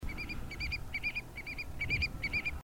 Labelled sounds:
Eurasian Stone-curlew (Burhinus oedicnemus)
- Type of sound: alarm call
- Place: Utxesa_secà, Segrià, Catalunya, Spain
- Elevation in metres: 180
- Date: 2010-04-03 17:30